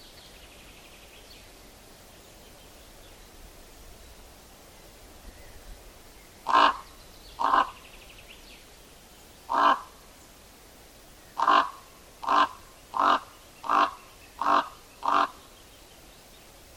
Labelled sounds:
Northern Raven (Corvus corax)
- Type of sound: call